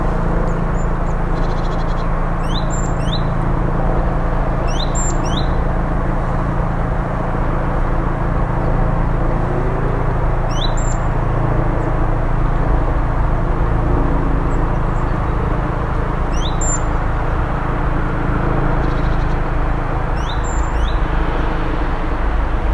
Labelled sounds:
Great Tit (Parus major)
- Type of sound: call, song
- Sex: female, male
- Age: adult
- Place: Gemeinde Schlins (near Schlins), Feldkirch, Vorarlberg, Austria
- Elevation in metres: 500
- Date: 2022-12-20 14:00
- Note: Männchen umwirbt das Weibchen, mind. weitere 3 Ind. in der Umgebung anwesend